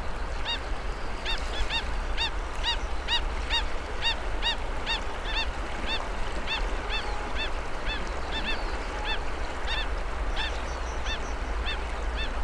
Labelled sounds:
Pied Stilt (Himantopus leucocephalus)
- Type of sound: alarm call